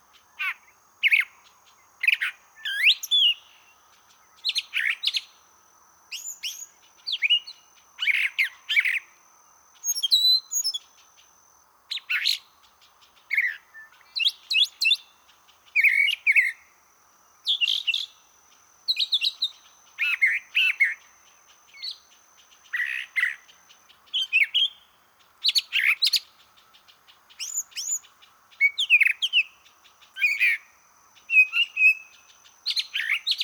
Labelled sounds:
Brown Thrasher (Toxostoma rufum)
- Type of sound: song